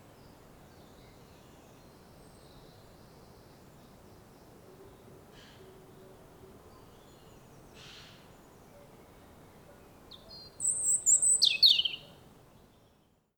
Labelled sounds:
European Robin (Erithacus rubecula)
- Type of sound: song